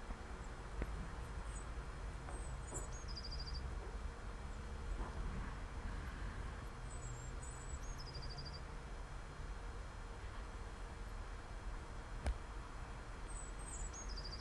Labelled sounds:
Great Tit (Parus major)